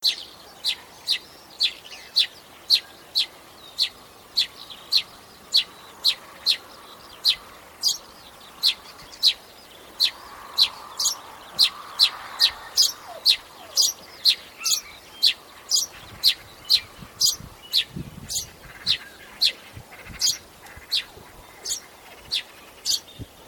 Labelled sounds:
Eurasian Tree Sparrow (Passer montanus)
- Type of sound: call, song
- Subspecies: montanus
- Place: Kuligow, Mazowieckie region, Poland
- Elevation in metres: 60
- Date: 2009-03-28
- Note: single bird calling/singing